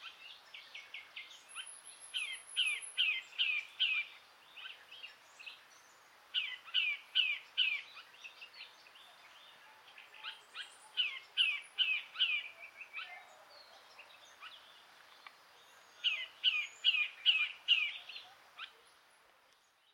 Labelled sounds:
Black-collared Apalis (Oreolais pulcher)
- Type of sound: song